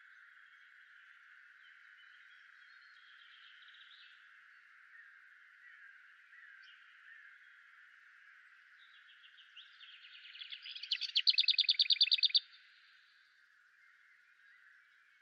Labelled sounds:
Lesser Whitethroat (Curruca curruca)